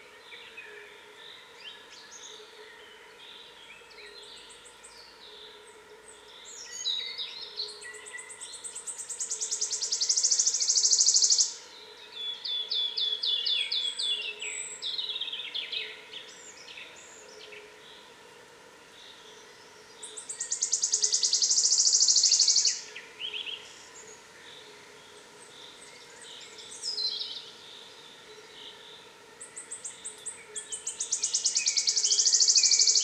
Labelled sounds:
Wood Warbler (Phylloscopus sibilatrix)
- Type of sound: song